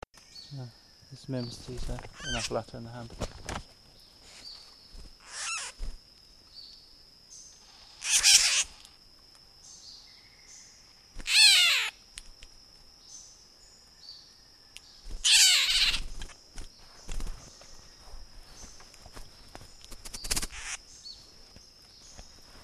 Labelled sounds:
Immaculate Antbird (Myrmeciza immaculata)
- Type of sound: Calls in hand
- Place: Santa Cecilia, Serrania de San Lucas, Colombia
- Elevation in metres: 1550
- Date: 2010-01-09 09:00